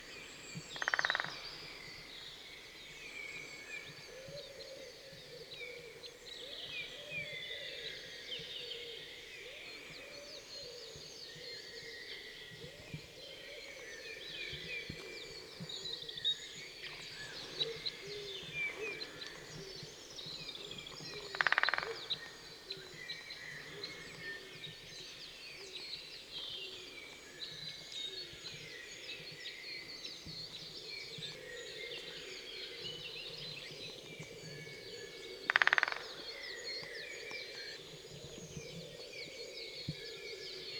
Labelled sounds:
Great Spotted Woodpecker (Dendrocopos major)
- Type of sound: drumming
- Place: Bellefontaine, Jura, Bourgogne-Franche-Comté, France
- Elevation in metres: 1300
- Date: 2021-04-19 06:30